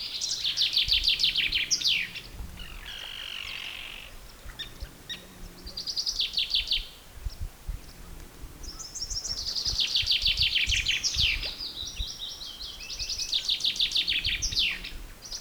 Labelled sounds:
Common Chaffinch (Fringilla coelebs)
- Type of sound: song